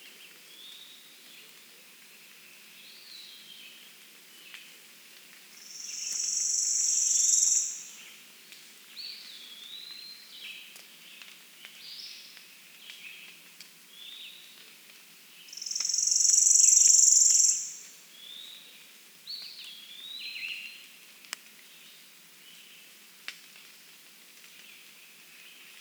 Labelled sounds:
Worm-eating Warbler (Helmitheros vermivorum)
- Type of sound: song